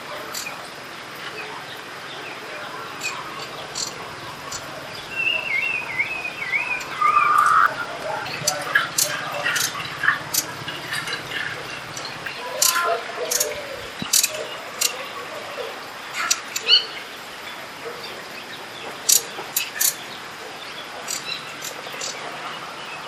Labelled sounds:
Glittering-bellied Emerald (Chlorostilbon lucidus)
- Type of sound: flight call, song
- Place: Reserva do Setor Sítio de Recreio Caraíbas-Goiânia, Goiás, Brazil
- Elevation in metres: 750
- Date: 2020-08-18 17:25